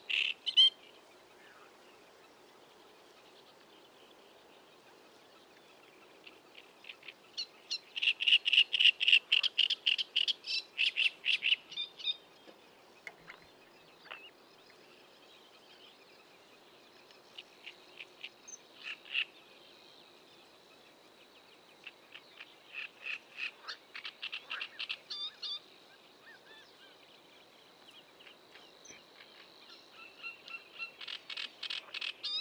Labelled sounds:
Great Reed Warbler (Acrocephalus arundinaceus)
- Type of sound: song